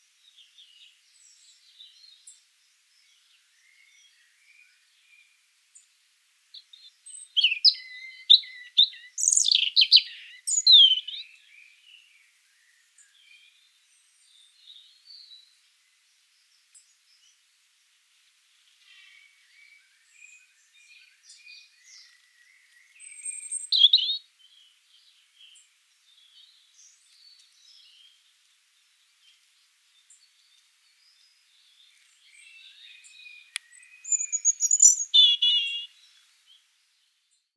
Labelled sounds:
European Robin (Erithacus rubecula)
- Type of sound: song